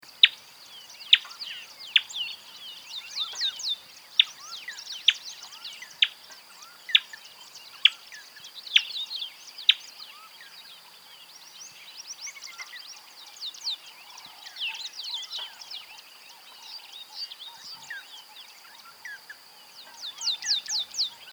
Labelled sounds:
Grey Wren-Warbler (Calamonastes simplex)
- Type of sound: call
- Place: Road past Engikaret, Monduli, Arusha Region, Tanzania
- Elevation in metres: 1400
- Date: 2017-11-13 06:58